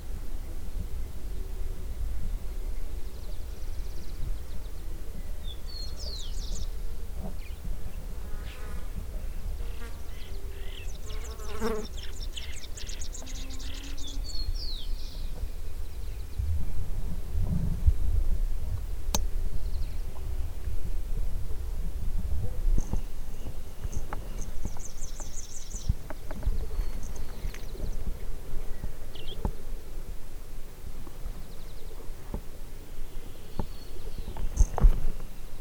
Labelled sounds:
Greater Yellow Finch (Sicalis auriventris)
- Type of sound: song